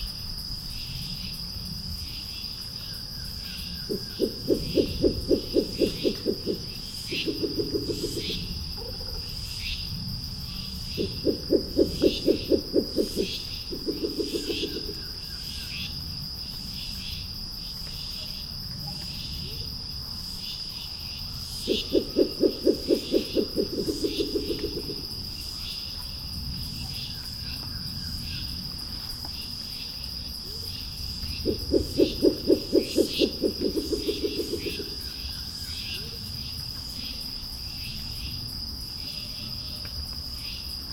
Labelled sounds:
Spectacled Owl (Pulsatrix perspicillata)
- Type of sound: song